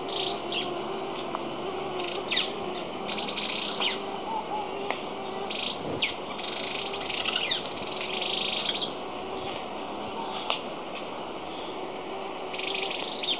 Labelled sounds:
White-ruffed Manakin (Corapipo altera)
- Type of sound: call
- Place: Kakintú, Chiriqui, Panama
- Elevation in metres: 1100
- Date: 2010-03-16 09:30
- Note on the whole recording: male & immature male